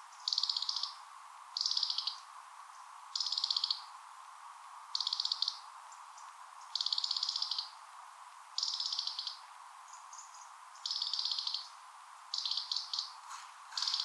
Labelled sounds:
Red-breasted Flycatcher (Ficedula parva)
- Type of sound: call